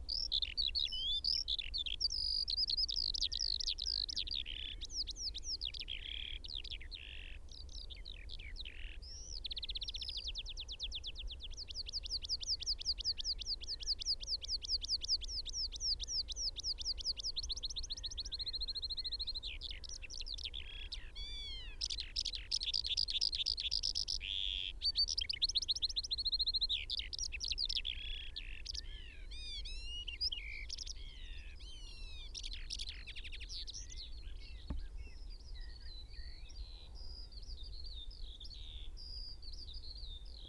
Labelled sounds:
Eurasian Skylark (Alauda arvensis)
- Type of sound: song